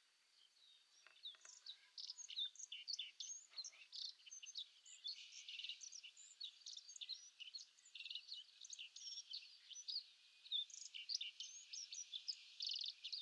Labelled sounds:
Black-faced Bunting (Emberiza spodocephala)
- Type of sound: subsong